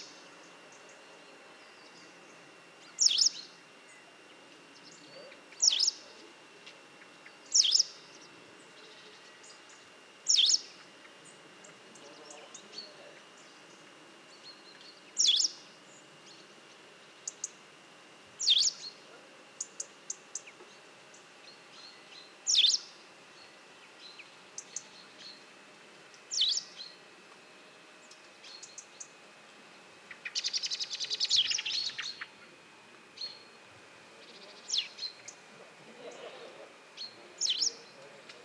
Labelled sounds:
White Wagtail (Motacilla alba)
- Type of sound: call